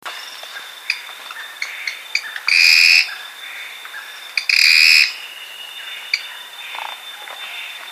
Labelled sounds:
Snethlage's Tody-Tyrant (Hemitriccus minor)
- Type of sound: song
- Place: Floresta Nacional de Carajá, PA, Brazil
- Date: 2009-08-15 06:40